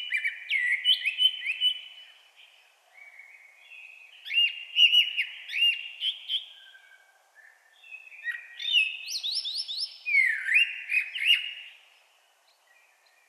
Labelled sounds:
Chinese Blackbird (Turdus mandarinus)